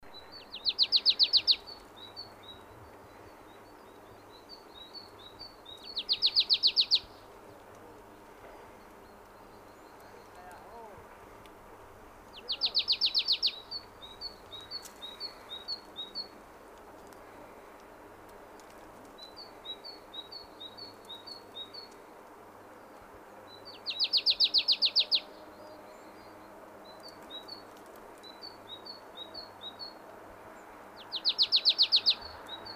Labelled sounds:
Marsh Tit (Poecile palustris)
- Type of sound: song
- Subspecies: palustris
- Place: Ötz, Stubaier Alpen, Tirol, Austria
- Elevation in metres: 825
- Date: 2011-02-23 11:36
- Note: Erroniously posted as Poecile montanus at first; bird seen, same bird as previous recording